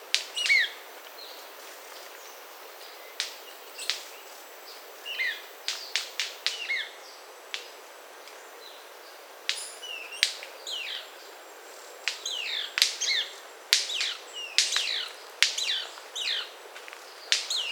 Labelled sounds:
Golden-collared Manakin (Manacus vitellinus)
- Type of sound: lekking